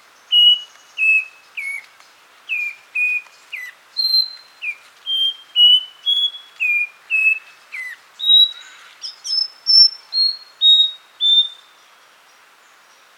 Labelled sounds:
Northern Nightingale-Wren (Microcerculus philomela)
- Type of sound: song